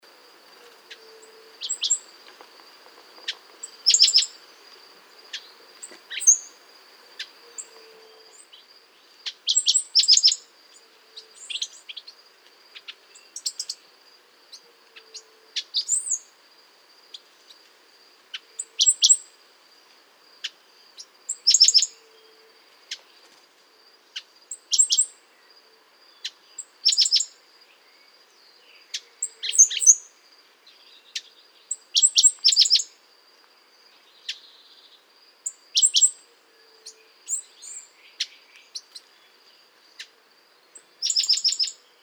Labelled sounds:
Five-striped Sparrow (Amphispizopsis quinquestriata)
- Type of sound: song
- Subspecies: septentrionalis
- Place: Road to Santa Rosa at km 243 on Hwy 16, Sonora, Mexico
- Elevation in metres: 800
- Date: 2013-08-17 08:35
- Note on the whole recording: Individual No 2, 2nd recording of it